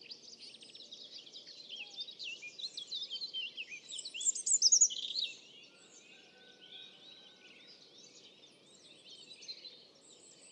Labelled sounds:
European Robin (Erithacus rubecula)
- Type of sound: song